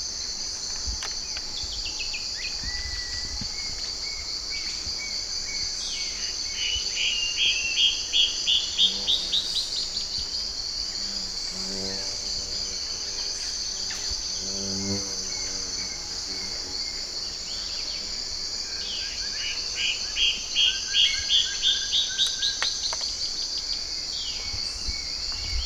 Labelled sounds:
Saturnine Antshrike (Thamnomanes saturninus)
- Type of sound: song